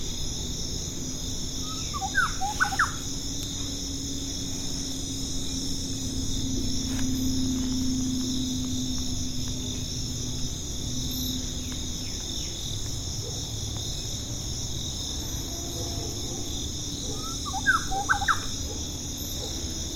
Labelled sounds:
Black-bellied Wren (Pheugopedius fasciatoventris)
- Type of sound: song
- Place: Guaduas, Guaduas, Cundinamarca, Colombia
- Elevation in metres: 1000
- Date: 2017-02-10 15:30
- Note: same individual as XC381342